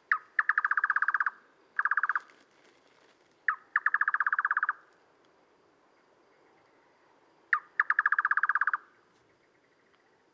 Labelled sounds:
Madagascar Nightjar (Caprimulgus madagascariensis)
- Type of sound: song